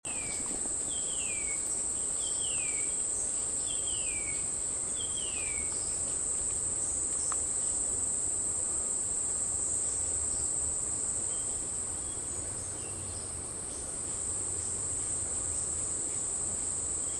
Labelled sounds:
White-eared Monarch (Carterornis leucotis)
- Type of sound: call
- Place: Cassowary House, Kuranda, Queensland, Australia
- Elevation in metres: 360
- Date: 2013-12-28 15:30
- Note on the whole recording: Disyllabic contact call, and faint scolds at the end